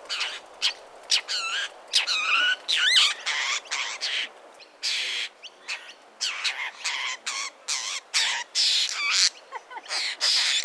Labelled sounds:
Apostlebird (Struthidea cinerea)
- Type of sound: call